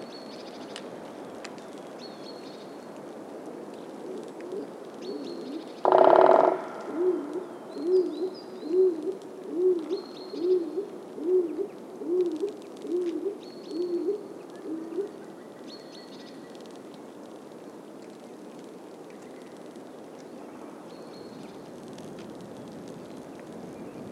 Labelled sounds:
Stock Dove (Columba oenas)